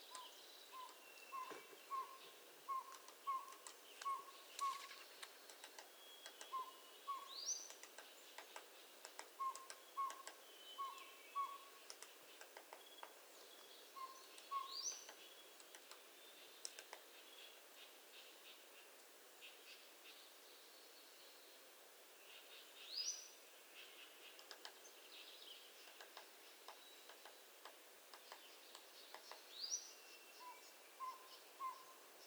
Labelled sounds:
Mountain Pygmy Owl (Glaucidium gnoma)
- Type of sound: call